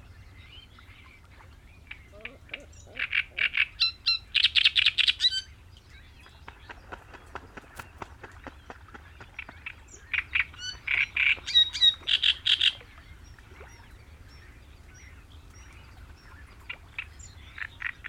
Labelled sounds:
Great Reed Warbler (Acrocephalus arundinaceus)
- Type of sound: song